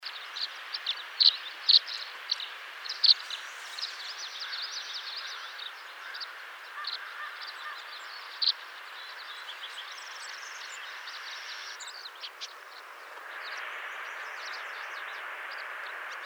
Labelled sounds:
Tree Swallow (Tachycineta bicolor)
- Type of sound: call
- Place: Hyder, Alaska, United States
- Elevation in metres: 0
- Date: 2014-06-24 06:52